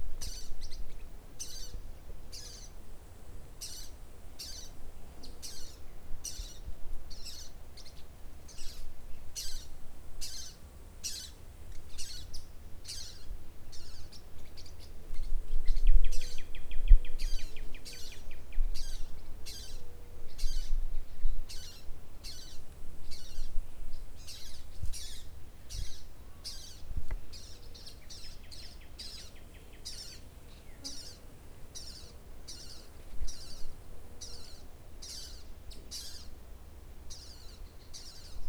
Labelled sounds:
Pacific Parrotlet (Forpus coelestis)
- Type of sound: call
- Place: Subida Alta, Isla Puná, Ecuador
- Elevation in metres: 10
- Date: 2016-07-17 08:30